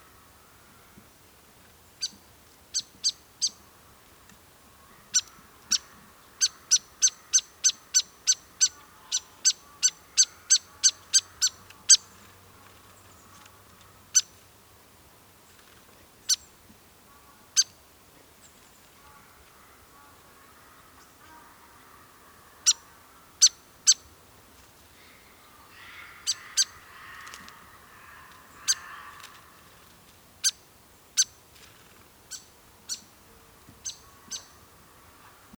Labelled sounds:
Grey Fantail (Rhipidura albiscapa)
- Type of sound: call